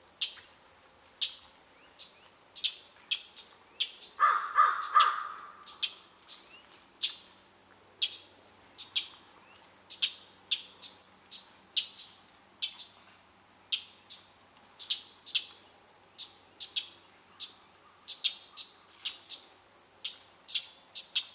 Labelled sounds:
Common Yellowthroat (Geothlypis trichas)
- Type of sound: call